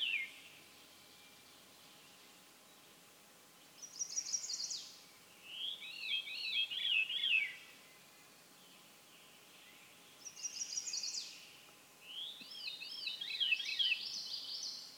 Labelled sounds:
Veery (Catharus fuscescens)
- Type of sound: alarm call